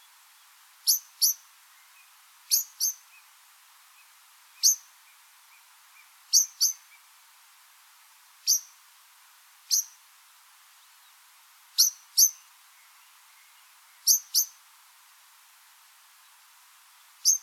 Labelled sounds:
Common Blackbird (Turdus merula)